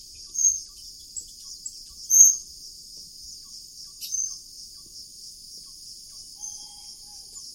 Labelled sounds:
Oriental Dwarf Kingfisher (Ceyx erithaca)
- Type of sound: call
- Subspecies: motleyi
- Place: Rainforest Discovery Center, Forest Trail, Sepilok, Sandakan, Sabah, Malaysia
- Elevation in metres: 20
- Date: 2015-11-10 08:00